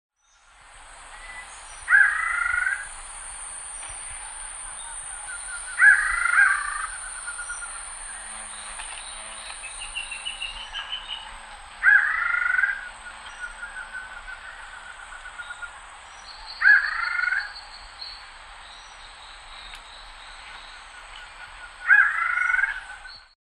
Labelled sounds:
Black-crowned Antshrike (Thamnophilus atrinucha)
- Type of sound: call
- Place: Nusagandi NP, Panama
- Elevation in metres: 600
- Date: 1995-04-16 09:00
- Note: ID certainty 100%. (Archiv. tape 27 side A track 31 seq. A)